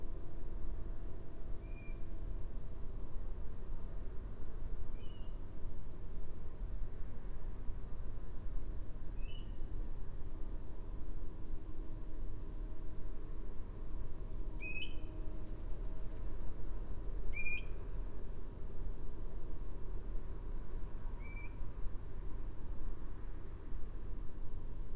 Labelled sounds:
European Golden Plover (Pluvialis apricaria)
- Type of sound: nocturnal flight call
- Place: Minnertsga, Waadhoeke, Friesland, Netherlands
- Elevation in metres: 0
- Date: 2024-03-19 21:00